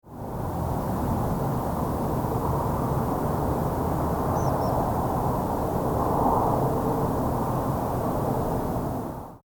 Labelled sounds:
Tree Pipit (Anthus trivialis)
- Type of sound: flight call, nocturnal flight call
- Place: Pihlajamäki, Helsinki, Uusimaa, Finland
- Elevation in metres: 40
- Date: 2019-09-24 02:19